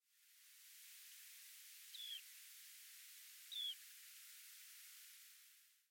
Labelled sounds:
Dunlin (Calidris alpina)
- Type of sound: flight call
- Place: Nanpu sea wall, Tangshan, Hebei, China
- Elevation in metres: 0
- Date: 2013-04-26 10:00
- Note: bird moving from Mudflat to saltpan roost